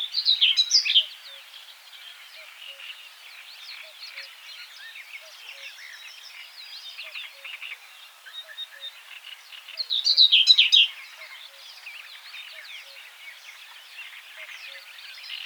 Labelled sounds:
Common Whitethroat (Curruca communis)
- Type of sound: song
- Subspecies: communis
- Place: Kuligow, Mazowieckie region, Poland
- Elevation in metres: 90
- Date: 2012-05-13 12:21